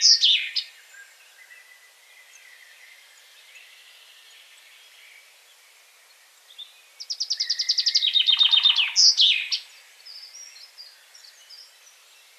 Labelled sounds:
Common Chaffinch (Fringilla coelebs)
- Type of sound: song